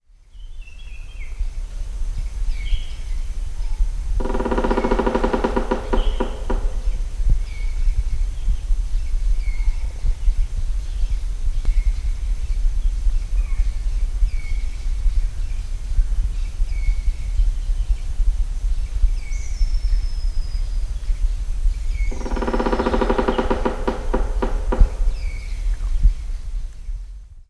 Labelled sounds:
Rufous Woodpecker (Micropternus brachyurus)
- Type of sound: drumming
- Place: Mae Ping National Park Amphoe Li, Lamphun, Thailand
- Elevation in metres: 440
- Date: 2016-08-16 10:00